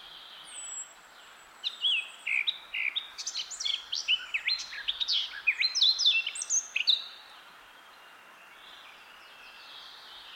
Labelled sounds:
Eurasian Blackcap (Sylvia atricapilla)
- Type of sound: song